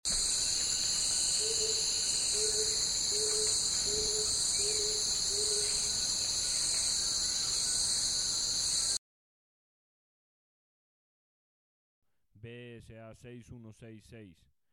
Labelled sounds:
Gilded Barbet (Capito auratus)
- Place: PNN Chiribiquete, cunaré- Amú, Colombia
- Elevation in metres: 350
- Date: 2001-01-02